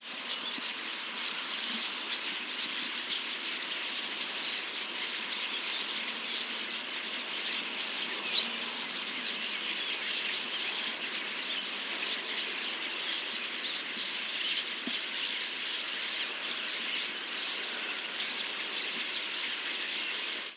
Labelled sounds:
Common Starling (Sturnus vulgaris)
- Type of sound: call
- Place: Umeå stad, Västerbottens län, Sweden
- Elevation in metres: 10
- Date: 2018-07-05 13:00